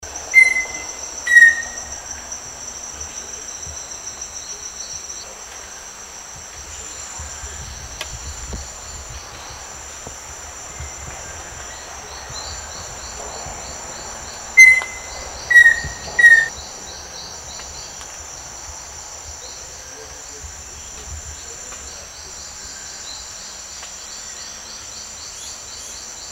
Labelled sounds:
Black-faced Antthrush (Formicarius analis)
- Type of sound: song
- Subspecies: hoffmanni
- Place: Las Esquinas Rainforest Lodge, Puntarenas, Costa Rica
- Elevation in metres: 100
- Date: 2012-07-05
- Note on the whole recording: three note song, one responding in the background